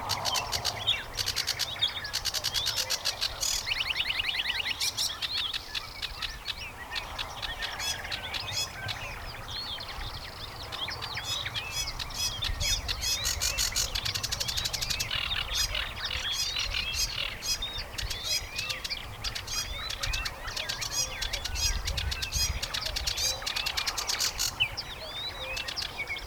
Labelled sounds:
Sedge Warbler (Acrocephalus schoenobaenus)
- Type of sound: song